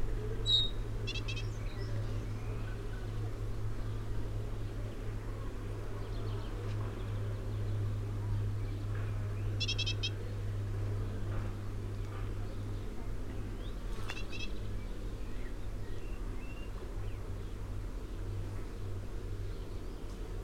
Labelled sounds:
Corsican Finch (Carduelis corsicana)
- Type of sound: call